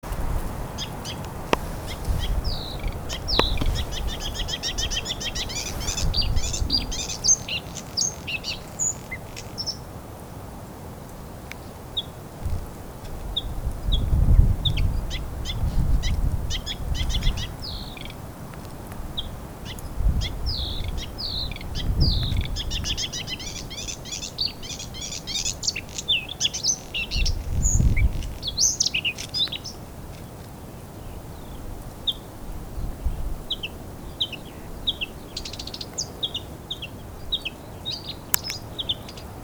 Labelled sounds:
Bluethroat (Luscinia svecica)
- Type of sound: song
- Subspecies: pallidogularis
- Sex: male
- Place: Khromtau District, Aktobe, Kazakhstan
- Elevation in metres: 260
- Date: 2014-04-28 09:30